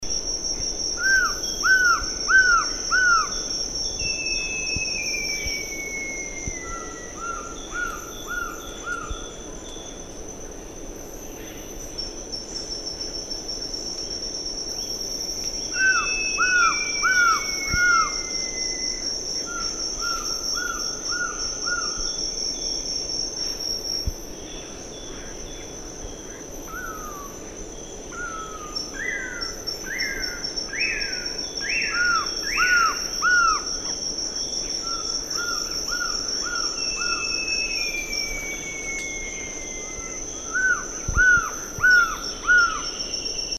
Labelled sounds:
Collared Trogon (Trogon collaris)
- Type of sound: song
- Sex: male
- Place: Trairão, Para, Brazil
- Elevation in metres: 110
- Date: 2011-07-22 09:00